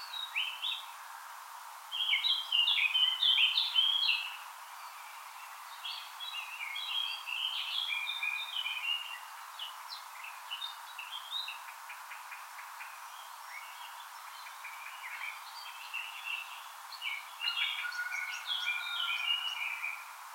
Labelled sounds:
Eurasian Blackcap (Sylvia atricapilla)
- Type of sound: song